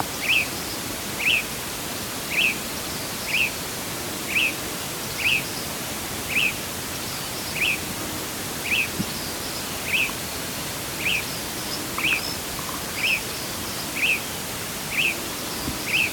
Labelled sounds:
Chilean Elaenia (Elaenia chilensis)
- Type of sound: dawnsong